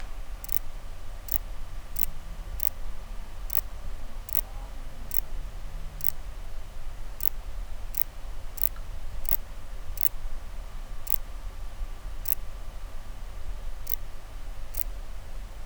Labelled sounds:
Mediterranean Katydid (Phaneroptera nana)
- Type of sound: calling song
- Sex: male
- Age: adult
- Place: Maashees, Boxmeer, Noord-Brabant, Netherlands
- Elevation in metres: 20
- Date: 2022-09-06 22:10
- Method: studio recording
- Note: Recorded at home while it was singing from inside a cup with an open lid